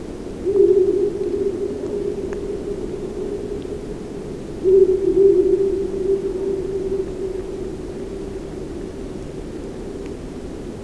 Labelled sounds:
Ural Owl (Strix uralensis)
- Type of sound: call, song
- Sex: female, male
- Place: Gisslaren, Uppland, Sweden
- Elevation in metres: 30
- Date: 2020-03-07 21:23
- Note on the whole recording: Male and female left, a second male right. Some very upset mammals are hissing 01:03-03:03. What are they? Doesn't sound quite like cats. Annars borde ju Marskatt passa fint!